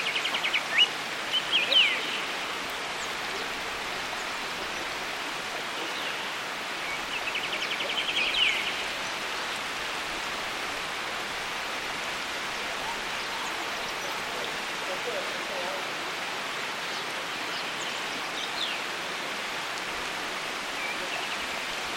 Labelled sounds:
Brown-cheeked Laughingthrush (Trochalopteron henrici)